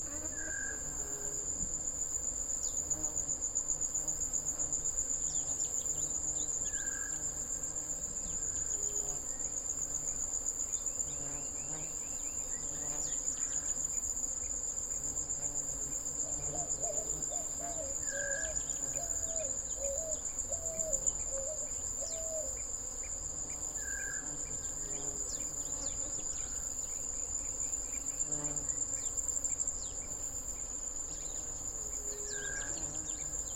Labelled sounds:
Lesser Ground Cuckoo (Morococcyx erythropygus)
- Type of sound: call
- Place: San Pedro La Junta, Puebla, Mexico
- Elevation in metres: 1100
- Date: 2016-07-14 17:30